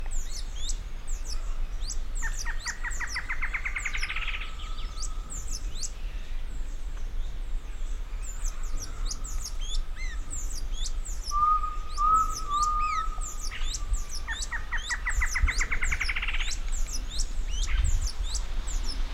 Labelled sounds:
Bolivian Slaty Antshrike (Thamnophilus sticturus)
- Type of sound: song
- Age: adult
- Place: San Joaquin (near Puerto Ustarez), Mamore, Departamento del Beni, Bolivia
- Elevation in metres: 140
- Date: 2021-08-13 07:55
- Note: One of the most Northern observations of this species. We did not see any Natter's Slaty Antshrike (Thamnophilus stictocephalus) in this entire area